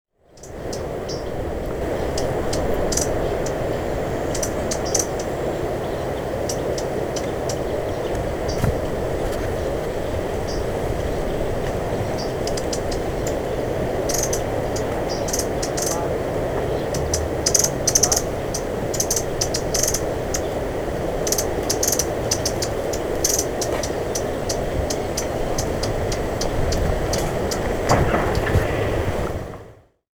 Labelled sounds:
Cinnamon Hummingbird (Amazilia rutila)
- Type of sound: song
- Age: adult
- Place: Localidad Sendero Manglar al Este de Sisal, Mexico
- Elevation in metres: 0
- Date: 2024-01-21 08:00